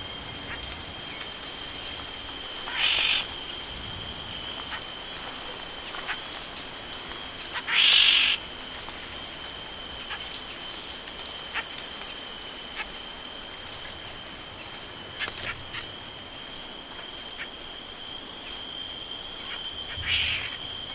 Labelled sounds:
Fluffy-backed Tit-Babbler (Macronus ptilosus)